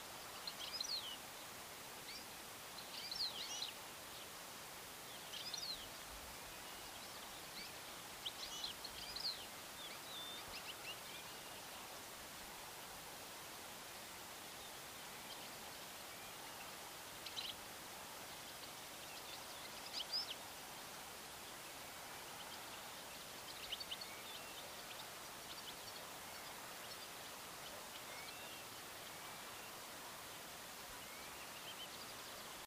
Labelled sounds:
European Goldfinch (Carduelis carduelis)
- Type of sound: call